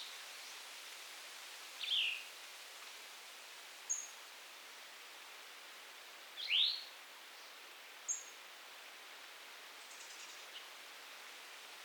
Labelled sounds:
Cassin's Vireo (Vireo cassinii)